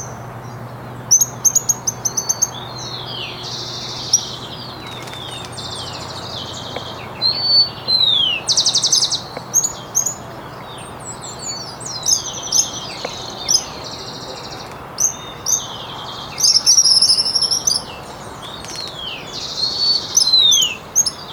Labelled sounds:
Cattle Tyrant (Machetornis rixosa)
- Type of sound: song